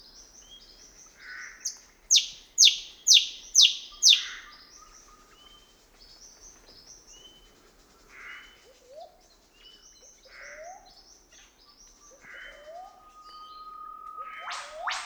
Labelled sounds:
Rufous Scrubbird (Atrichornis rufescens)
- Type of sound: song
- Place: Upper Horseshoe Creek, Kyogle Council, New South Wales, Australia
- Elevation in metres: 1100
- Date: 2022-12-11 08:30
- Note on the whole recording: Bird 5m distant in low vine thicket, after calling single notes then double notes for several minutes, gave 4 or 6 note call, NB mystery call in background: harsh sound , have heard here before but never visualised, suggestions for ID please